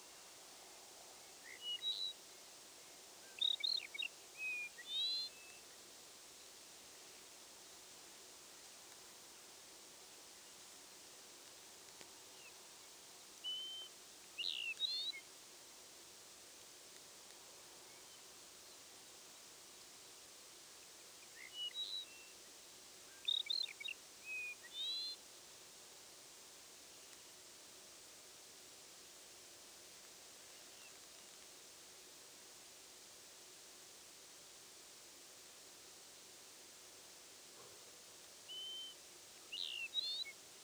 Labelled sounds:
Dupont's Lark (Chersophilus duponti)
- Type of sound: song
- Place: Valdejalón (near Lumpiaque), Zaragoza, Aragon, Spain
- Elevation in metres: 420
- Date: 2023-03-21 06:00